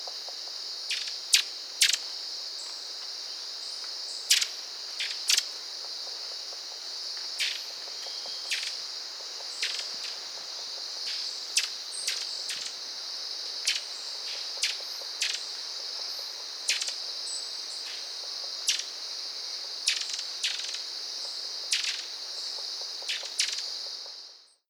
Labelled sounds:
Fulvous-crested Tanager (Tachyphonus surinamus)
- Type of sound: call
- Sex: male
- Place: Reserva Natural Palmarí, Rio Javarí, AM, Brazil
- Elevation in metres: 80
- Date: 2018-08-27 09:00